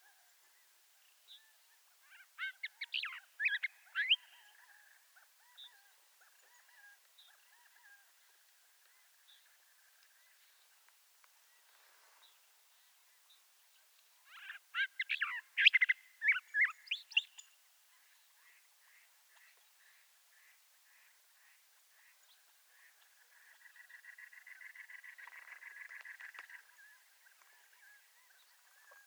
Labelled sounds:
Curve-billed Thrasher (Toxostoma curvirostre)